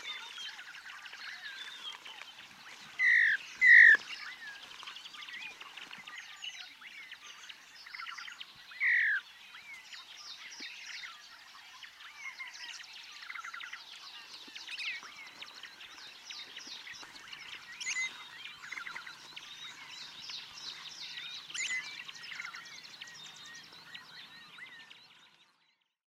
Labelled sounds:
Bare-eyed Thrush (Turdus tephronotus)